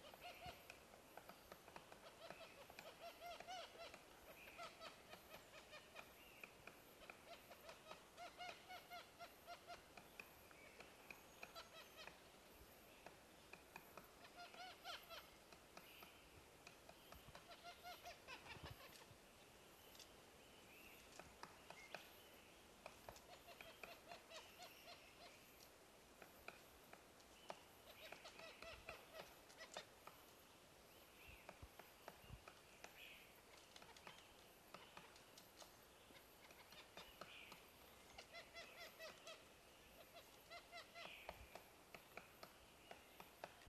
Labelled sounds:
Magellanic Woodpecker (Campephilus magellanicus)
- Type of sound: drumming